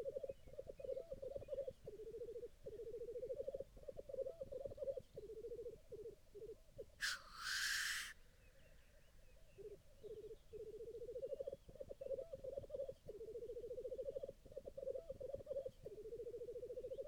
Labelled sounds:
Black Grouse (Lyrurus tetrix)